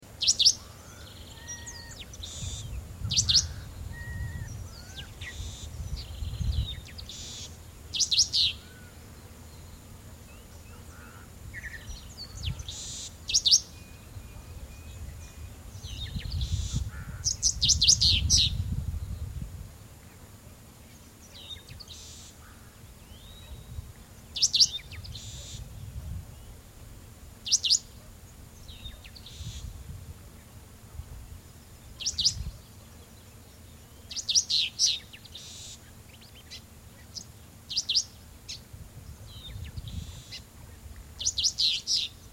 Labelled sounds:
Parrot-billed Seedeater (Sporophila peruviana)
- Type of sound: song
- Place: Pitahaya, El Oro, Ecuador
- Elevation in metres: 3
- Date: 2006-01-06 9:00